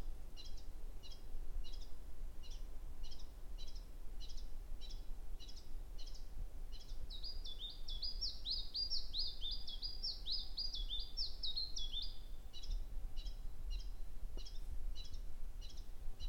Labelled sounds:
Common Chiffchaff (Phylloscopus collybita)
- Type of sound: song